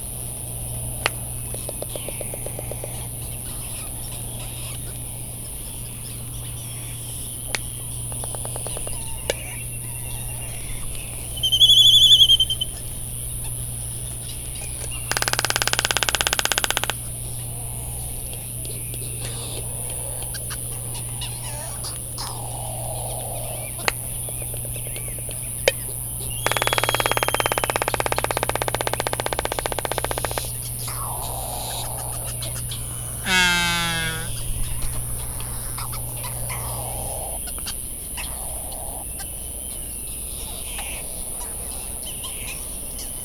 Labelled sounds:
Bonin Petrel (Pterodroma hypoleuca)